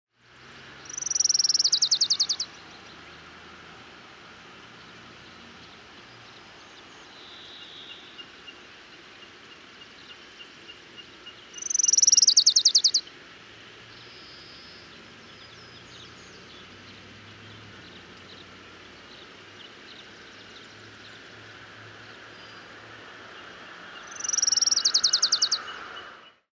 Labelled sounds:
Orange-crowned Warbler (Leiothlypis celata)
- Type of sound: song
- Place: Seward, Kenai Peninsula Borough, Alaska, United States
- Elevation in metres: 20
- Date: 2016-06-04 18:30